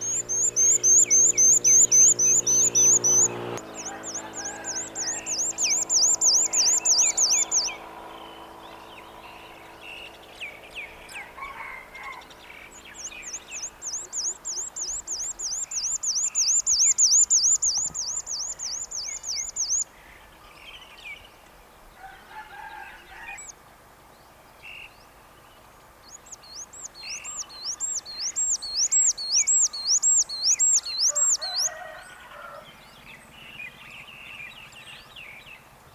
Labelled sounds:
Indochinese Bush Lark (Mirafra erythrocephala)